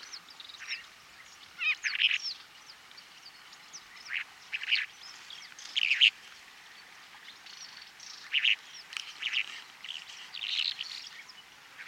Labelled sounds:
Calandra Lark (Melanocorypha calandra)
- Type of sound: flight call